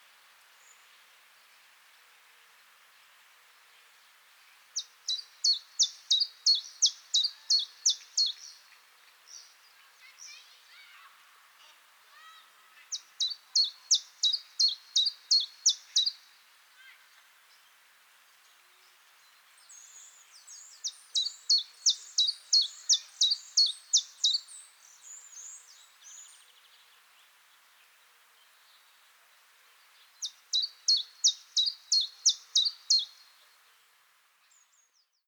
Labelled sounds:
Common Chiffchaff (Phylloscopus collybita)
- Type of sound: song